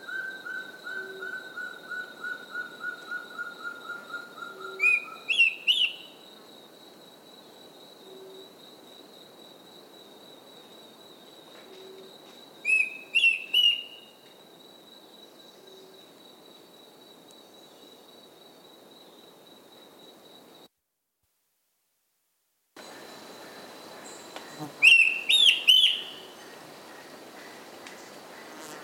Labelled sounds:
Cundinamarca Antpitta (Grallaria kaestneri)
- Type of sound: song